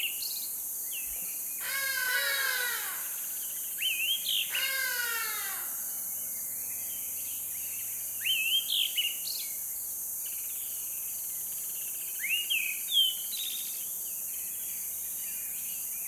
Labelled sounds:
Kurrichane Thrush (Turdus libonyana)
- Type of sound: song